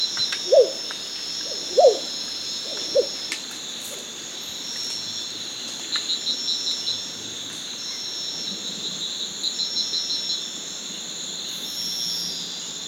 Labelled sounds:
Mottled Owl (Strix virgata)
- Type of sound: song
- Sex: female, male
- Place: The Lodge at Pico Bonito, Honduras
- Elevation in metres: 360
- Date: 2016-12-13 20:00
- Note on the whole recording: 2 Birds calling back and forth in trees amongst the cabins at the lodge